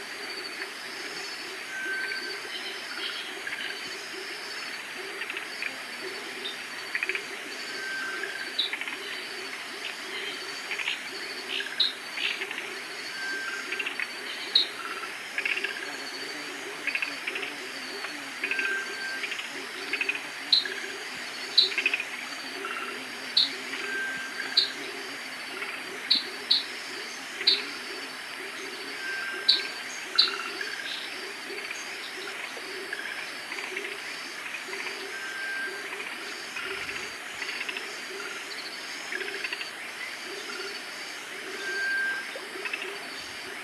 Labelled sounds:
Cinereous Tinamou (Crypturellus cinereus)
- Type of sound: song